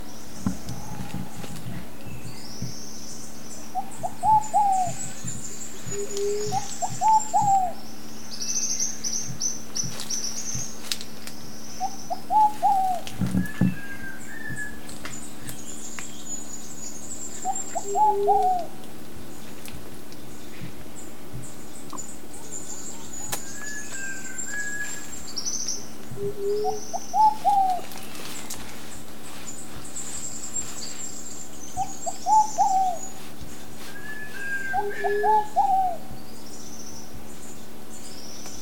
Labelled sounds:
Ruddy Pigeon (Patagioenas subvinacea)
- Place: Belmira, Antioquia, Colombia
- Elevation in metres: 2700
- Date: 2021-07-11 03:00